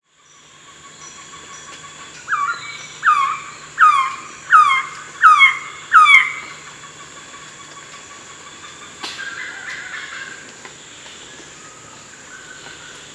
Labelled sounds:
Red-naped Trogon (Harpactes kasumba)
- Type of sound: song
- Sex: male
- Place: Kinamatangan river Billit´s Lodge, Sabah Borneo, Malaysia
- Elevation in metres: 20
- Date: 2013-01-01 09:19